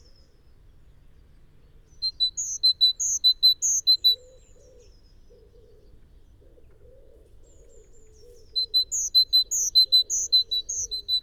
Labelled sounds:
Great Tit (Parus major)
- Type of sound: call